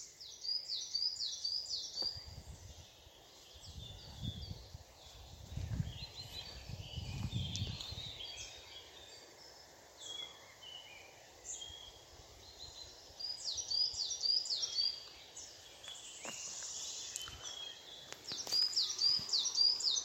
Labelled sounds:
Coal Tit (Periparus ater)
- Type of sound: song